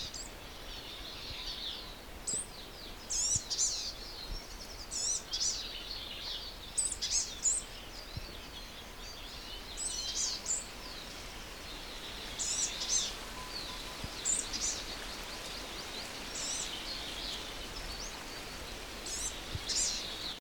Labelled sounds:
Blue-grey Gnatcatcher (Polioptila caerulea)
- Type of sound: call